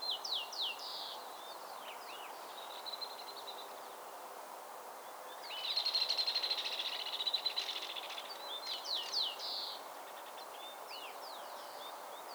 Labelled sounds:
Crag Chilia (Ochetorhynchus melanurus)